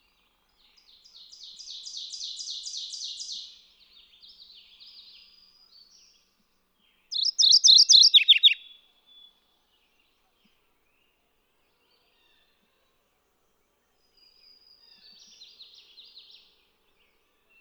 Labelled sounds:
Mourning Warbler (Geothlypis philadelphia)
- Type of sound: song